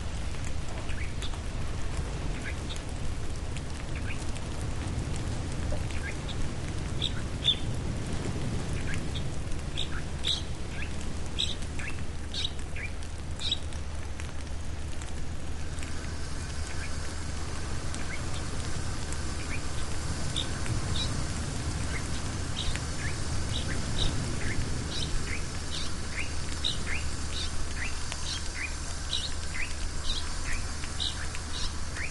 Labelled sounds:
San Cristobal Mockingbird (Mimus melanotis)
- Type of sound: song